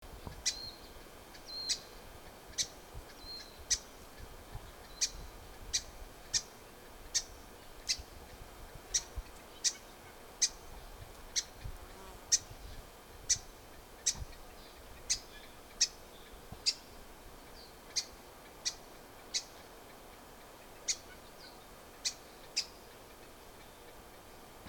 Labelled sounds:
Maui Alauahio (Paroreomyza montana)
- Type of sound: call
- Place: Waikamoi Reserve, Haleakala, Maui Island, Hawaii, United States
- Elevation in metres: 1850
- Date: 2010-06-22